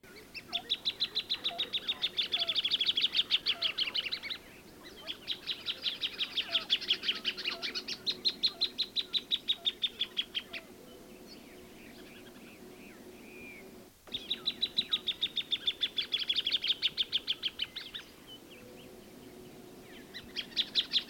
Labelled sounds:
Plain Thornbird (Phacellodomus inornatus)
- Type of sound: song
- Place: Arauca, Arauca, Caño Limón, Colombia
- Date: 1991-01-28